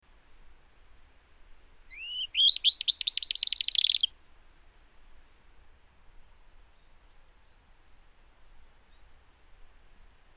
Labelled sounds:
Rusty-fronted Canastero (Asthenes ottonis)
- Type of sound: song
- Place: Bosque Ampay, Apurimac, Peru
- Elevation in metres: 3000
- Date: 2011-03-26 12:10